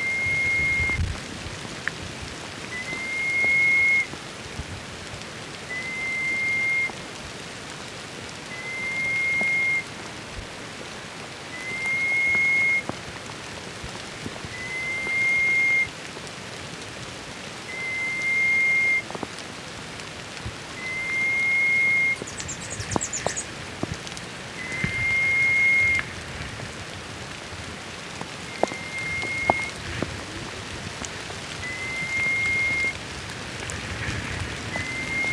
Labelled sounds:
Bicolored Antpitta (Grallaria rufocinerea)
- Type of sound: song